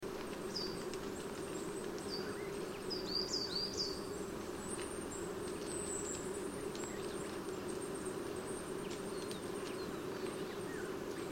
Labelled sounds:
Coal Tit (Periparus ater)
- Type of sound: call, song
- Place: Brénod, Ain, Auvergne-Rhône-Alpes, France
- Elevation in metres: 1000
- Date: 2018-10-13 09:00